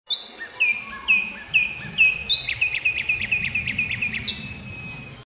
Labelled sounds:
Black-striped Sparrow (Arremonops conirostris)
- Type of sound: song
- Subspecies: inexpectatus
- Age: adult
- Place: Anapoima, Cundinamarca, Colombia
- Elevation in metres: 800
- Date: 2019-11-24 07:30